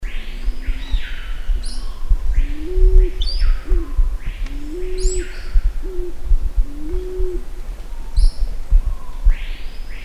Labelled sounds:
Scaled Pigeon (Patagioenas speciosa)
- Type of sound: song
- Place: Serra dos Caiabis, Alta Floresta - MT, Brazil
- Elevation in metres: 310
- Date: 2006-07-15 12:00